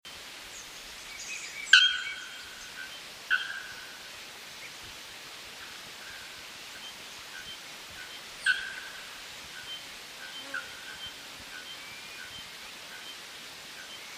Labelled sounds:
Bare-throated Bellbird (Procnias nudicollis)
- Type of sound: song
- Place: Araponga, Minas Gerais, Brazil
- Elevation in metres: 950
- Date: 2013-06-23 07:00